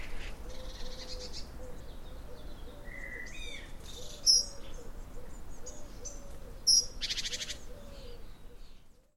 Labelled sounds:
Eurasian Blue Tit (Cyanistes caeruleus)
- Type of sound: call
- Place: Bangor, North Down, Northern Ireland, United Kingdom
- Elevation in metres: 30
- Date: 2013-06-09 05:30
- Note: Blue Tit delivering its standard conversational trill (I prefer to call the sound 'revving'). This is a year-round call and is quite similar to an equivalent vocalisation in Great Tit. For more detailed discussion see [Great Tit] XC202429 and [Blue Tit] XC202431. The Blue Tit revving is recorded only within the first two seconds. At 0:04 a Great Tit delivers a single Dunnock-like 'peep' and does so again at 0:06 at which moment is then switches immediately to include its diagnostic revving. Hence, the recording facilitates hearing - and comparing - revving from both Blue Tit (within the first two seconds) and Great Tit (0:07)